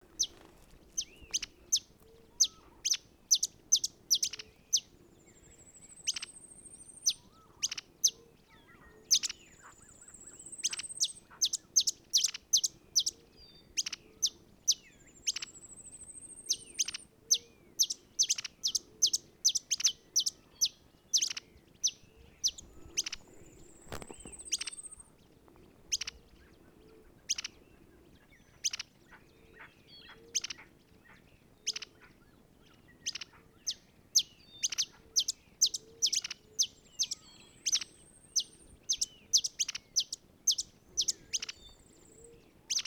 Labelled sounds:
White-throated Tyrannulet (Mecocerculus leucophrys)
- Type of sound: dawn song
- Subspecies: leucophrys
- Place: Abra de Jaire, León, Doctor Manuel Belgrano Department, Jujuy, Argentina
- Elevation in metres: 1900
- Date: 2022-10-29 06:12
- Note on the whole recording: Vocaliza expuesto, en el extremo de un Podocarpus parlatorei, Veg Bosque Montano, dias con algo de viento sureño